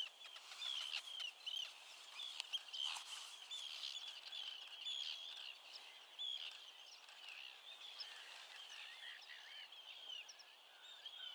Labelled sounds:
Arctic Tern (Sterna paradisaea)